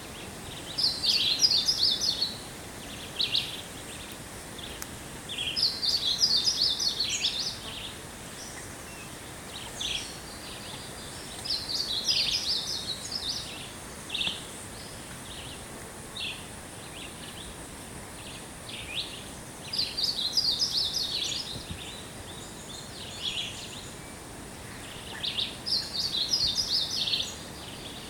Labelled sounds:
Blackish-blue Seedeater (Amaurospiza moesta)
- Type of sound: song